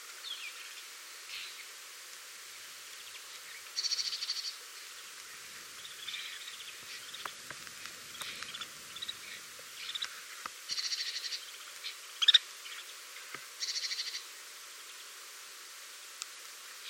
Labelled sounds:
Snow Bunting (Plectrophenax nivalis)